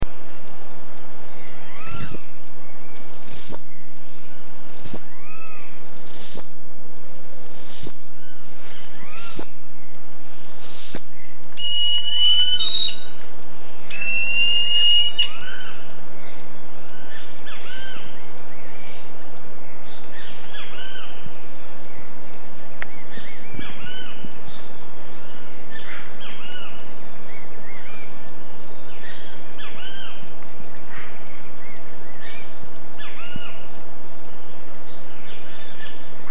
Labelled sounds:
Brazilian Laniisoma (Laniisoma elegans)
- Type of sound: song
- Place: Reserva Ecológica de Guapiaçu, RJ, Brazil
- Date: 2007-07-04 8:55